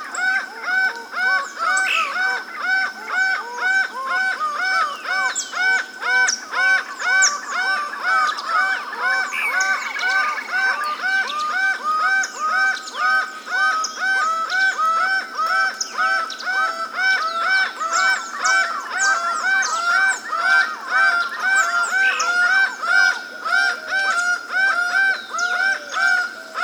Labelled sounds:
Laughing Falcon (Herpetotheres cachinnans)